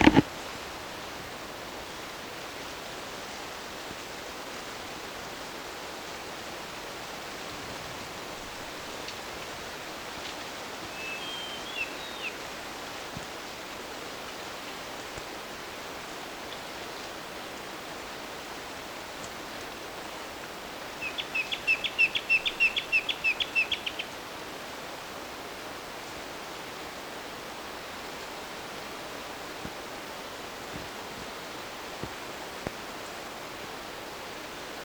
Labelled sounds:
Forest Rock Thrush (Monticola sharpei)
- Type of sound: song